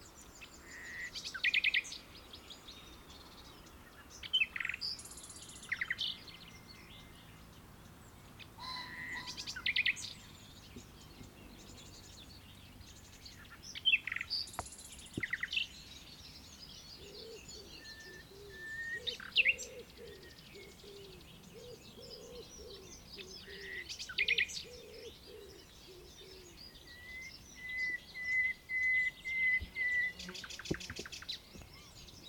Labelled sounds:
Common Nightingale (Luscinia megarhynchos)
- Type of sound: song